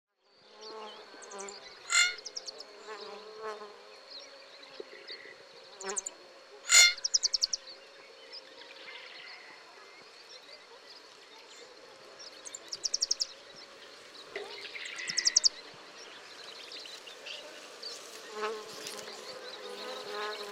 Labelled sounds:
Marsh Widowbird (Euplectes hartlaubi)
- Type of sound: call
- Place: North of Kawambwa, Luapula province, Zambia
- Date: 2016-09-17 11:00